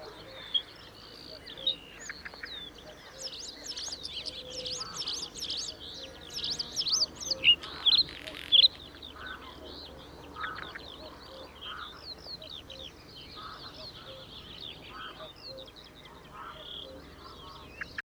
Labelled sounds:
Bluethroat (Luscinia svecica)
- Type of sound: song